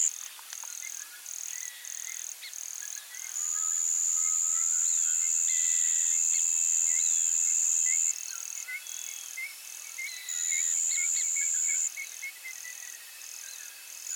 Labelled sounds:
Burrowing Owl (Athene cunicularia)
- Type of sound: call